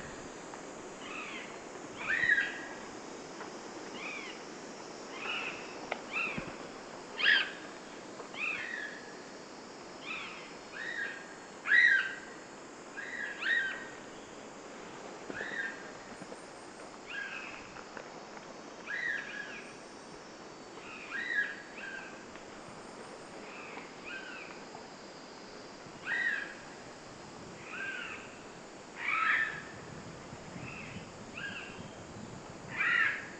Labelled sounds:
Lidth's Jay (Garrulus lidthi)
- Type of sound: call